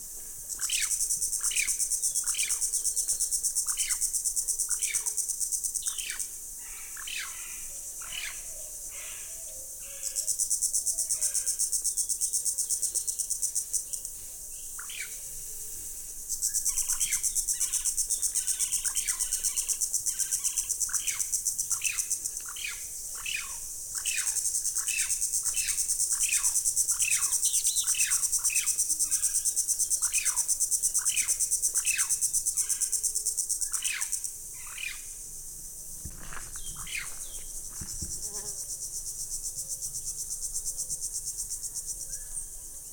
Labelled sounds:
Black-throated Magpie-Jay (Calocitta colliei)
- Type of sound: call
- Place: Álamos, Sonora, Mexico
- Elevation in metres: 120
- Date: 2019-07-13 11:00